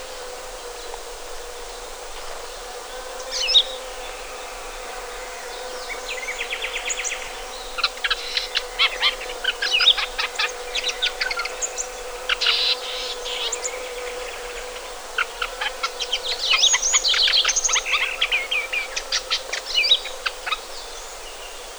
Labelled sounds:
African Reed Warbler (Acrocephalus baeticatus)
- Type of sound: song